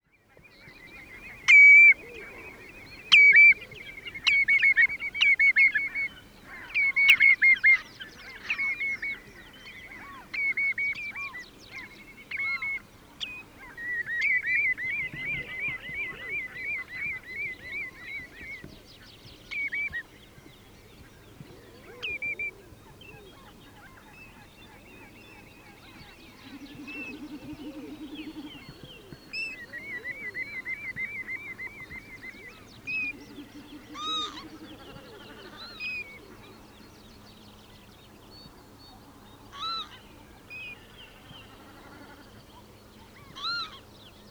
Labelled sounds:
Common Redshank (Tringa totanus)
- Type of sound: call, flight call, song
- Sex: female, male
- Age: adult
- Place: Sandemar, Sweden
- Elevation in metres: 10
- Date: 2023-05-07 08:30
- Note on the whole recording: Calls from pair on breeding territory